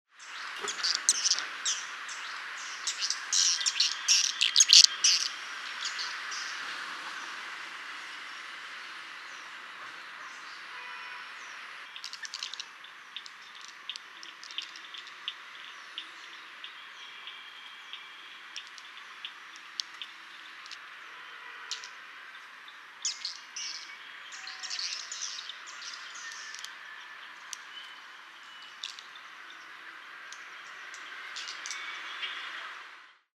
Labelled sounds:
Indian Swiftlet (Aerodramus unicolor)
- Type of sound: call
- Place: Munnar, Idukki County, Kerala, India
- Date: 2017-04-15 18:00
- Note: Calls of a group in flight